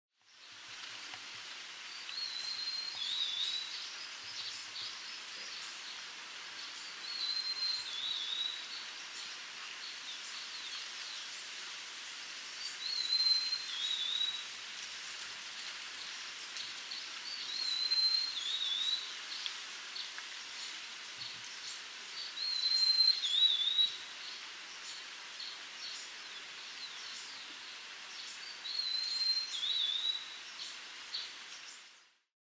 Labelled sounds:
Buff-breasted Mountain Tanager (Dubusia taeniata)
- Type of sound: song
- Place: Chamicero del Perijá Proaves Reserve, Cesar, Colombia
- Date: 2021-11-11 11:00